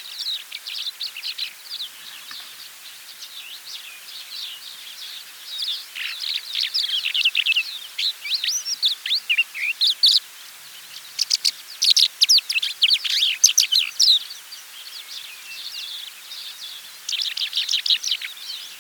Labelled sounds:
Athi Short-toed Lark (Alaudala athensis)
- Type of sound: song